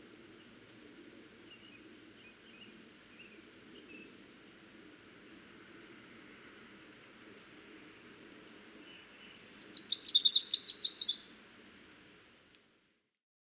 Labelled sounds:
Myrtle Warbler (Setophaga coronata)
- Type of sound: song